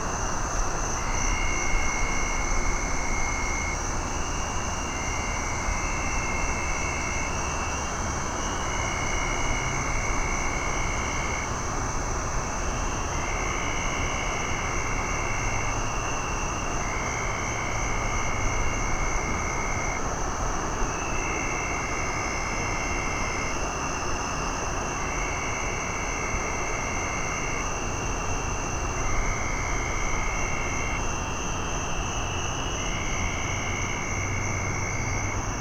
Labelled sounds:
Davis's Tree Cricket (Oecanthus exclamationis)
- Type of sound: calling song
- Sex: male
- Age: adult
- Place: Yard, Croton, New York, United States
- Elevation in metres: 20
- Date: 2023-08-19 20:10
- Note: Habitat: suburban yard yard with shrubs and disciduous trees. O. exclamationis is the trill of irregular length, distinguishable here from nearby similar species by its pure-toned sound, low pitch and more rapid pulse rate. This species is a close relative of O. niveus, but it is more likely to be found high in trees. Its trills are generally lower-pitched at any given temperature, and they are not as regular or predictible in length. It shares habitat with Neoxabea bipunctata and can be told from that species by its lower pitch and different tone quality